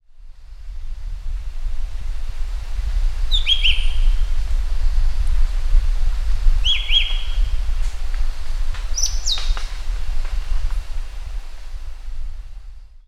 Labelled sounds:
Philippine Leafbird (Chloropsis flavipennis)
- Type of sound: song
- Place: PICOP, Philippines
- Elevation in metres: 150